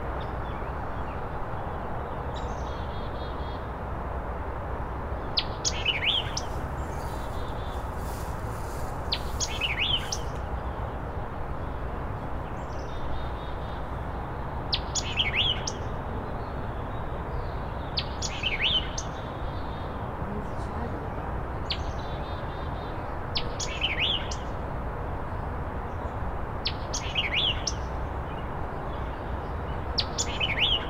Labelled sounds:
White-eyed Vireo (Vireo griseus)
- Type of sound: song